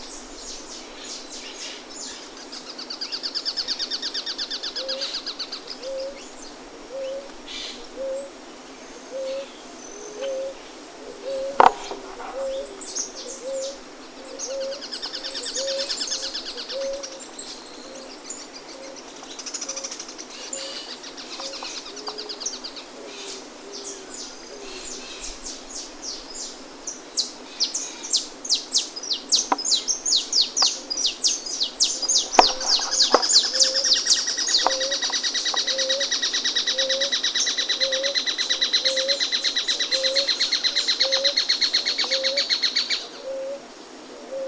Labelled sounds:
Rufous-fronted Thornbird (Phacellodomus rufifrons)
- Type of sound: song